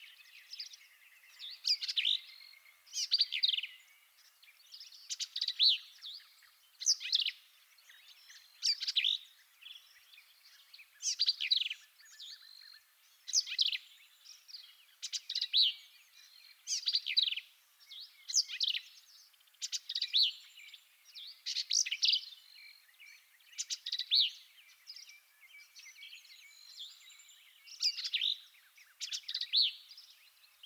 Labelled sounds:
Black-capped Vireo (Vireo atricapilla)
- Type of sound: song